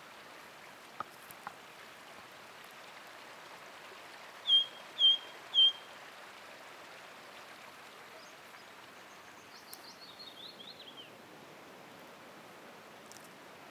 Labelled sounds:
Ring Ouzel (Turdus torquatus)
- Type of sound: song